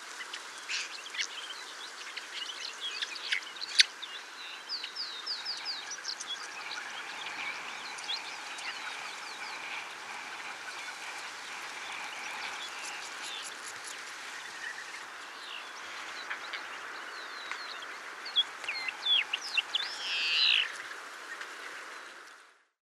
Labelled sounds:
Long-tailed Meadowlark (Leistes loyca)
- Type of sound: song